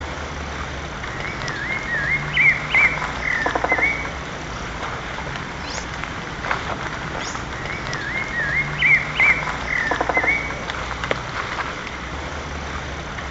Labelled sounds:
Crimson-crested Woodpecker (Campephilus melanoleucos)
- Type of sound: drumming
- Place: Atures, Amazonas, Venezuela
- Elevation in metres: 60
- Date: 2011-03-21 17:30